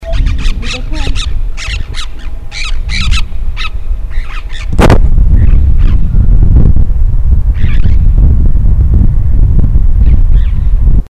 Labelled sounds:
Flame-winged Parakeet (Pyrrhura calliptera)
- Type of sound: flight call
- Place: 5.4 km NNE Guayabetal, Colombia
- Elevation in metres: 2300
- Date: 2013-01-04 06:30